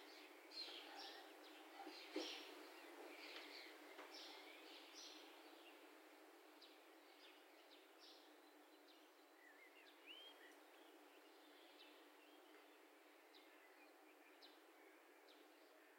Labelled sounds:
House Sparrow (Passer domesticus)